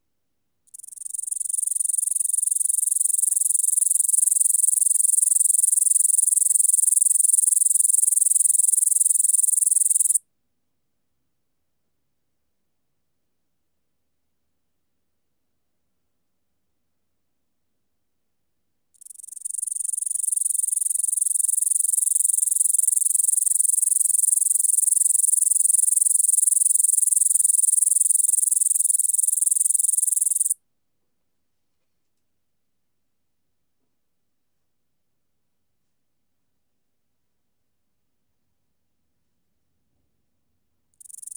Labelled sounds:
Upland Green Bush-cricket (Tettigonia cantans)
- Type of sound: calling song
- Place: N Bad Nenndorf, Germany
- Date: 1993-10-01